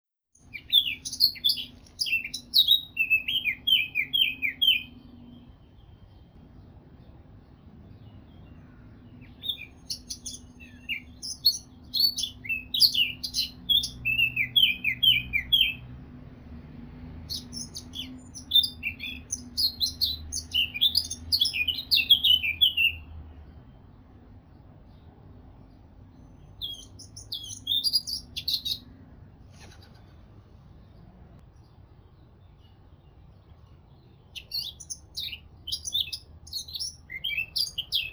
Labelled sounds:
Eurasian Blackcap (Sylvia atricapilla)
- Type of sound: song
- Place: Dos Trento Mariano (near Trento), Provincia di Trento, Trentino-Alto Adige, Italy
- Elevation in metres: 260
- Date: 2019-03-13 08:30